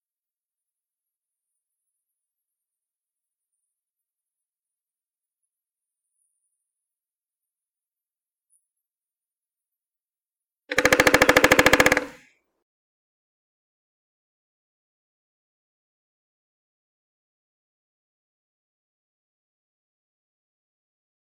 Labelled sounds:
Eurasian Three-toed Woodpecker (Picoides tridactylus)
- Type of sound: drumming